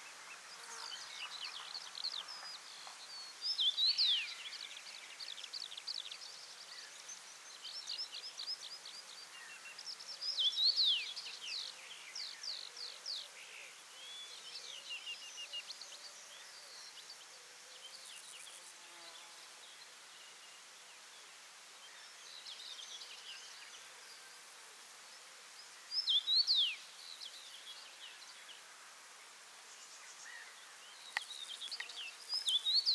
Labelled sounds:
Common Rosefinch (Carpodacus erythrinus)
- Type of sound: song